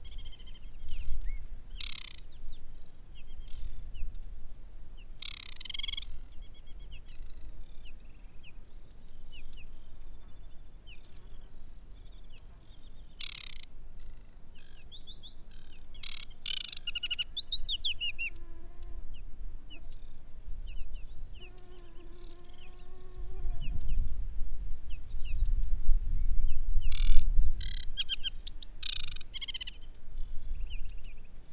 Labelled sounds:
Aquatic Warbler (Acrocephalus paludicola)
- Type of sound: song